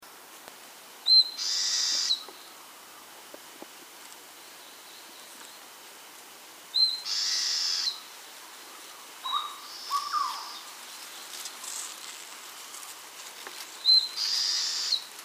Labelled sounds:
Ochre-rumped Antbird (Drymophila ochropyga)
- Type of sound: call, song
- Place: Parque Estadual Intervales. Barra Grande, Brazil
- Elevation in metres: 900
- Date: 2002-08-12 14:38
- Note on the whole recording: montane forest edge - 2 birds vocalizing